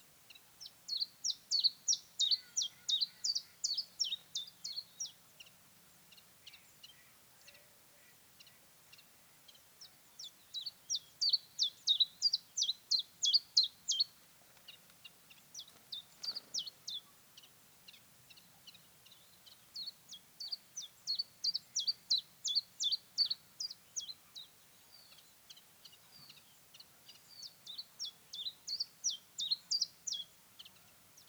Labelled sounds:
Common Chiffchaff (Phylloscopus collybita)
- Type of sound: song
- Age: adult
- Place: Baix Ebre (near Riumar), Tarragona, Catalunya, Spain
- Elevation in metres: 0
- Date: 2024-02-18 11:00